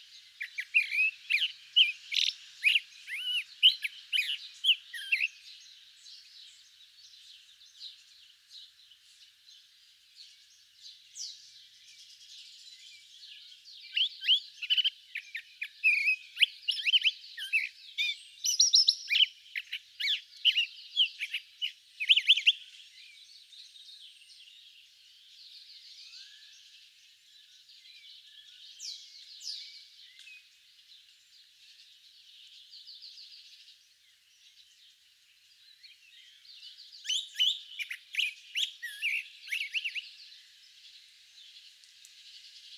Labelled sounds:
Curve-billed Thrasher (Toxostoma curvirostre)
- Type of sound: song